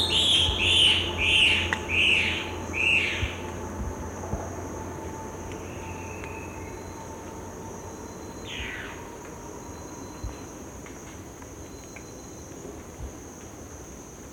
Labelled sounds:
Reddish-winged Bare-eye (Phlegopsis erythroptera)